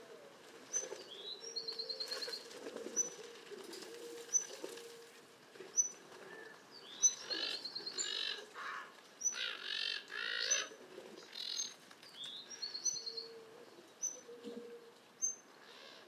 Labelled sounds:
Band-tailed Pigeon (Patagioenas fasciata)